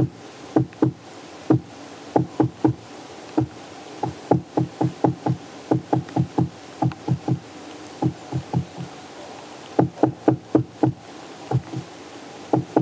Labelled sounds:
Black Woodpecker (Dryocopus martius)
- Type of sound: drumming